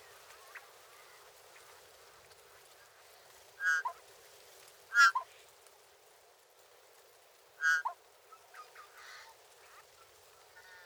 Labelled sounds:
Yellow-headed Blackbird (Xanthocephalus xanthocephalus)
- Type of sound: song